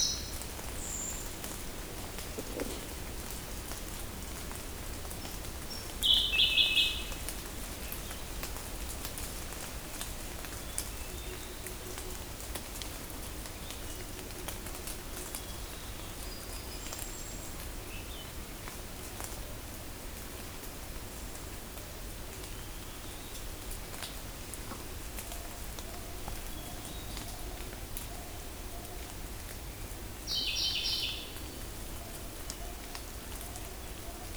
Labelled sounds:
Siberian Blue Robin (Larvivora cyane)
- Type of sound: song